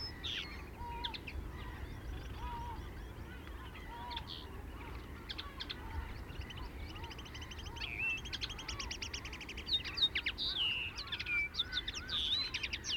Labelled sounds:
Common Linnet (Linaria cannabina)